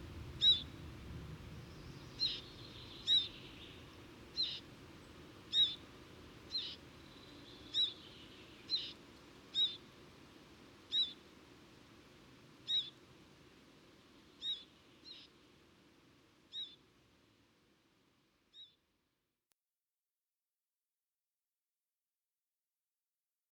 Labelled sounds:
Willow Warbler (Phylloscopus trochilus)
- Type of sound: begging call